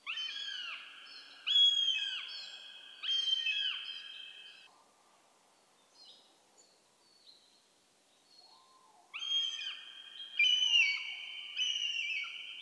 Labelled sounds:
Northern Goshawk (Accipiter gentilis)
- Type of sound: begging call